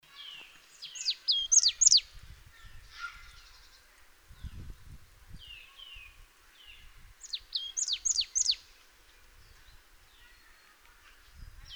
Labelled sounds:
Marsh Tit (Poecile palustris)
- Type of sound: song
- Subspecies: palustris
- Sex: male
- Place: Warszawa (near Warsaw), Warszawa, Mazowieckie, Poland
- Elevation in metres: 100
- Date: 2013-02-23 12:00
- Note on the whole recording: unusual, probably that bird was mimicking by XC122458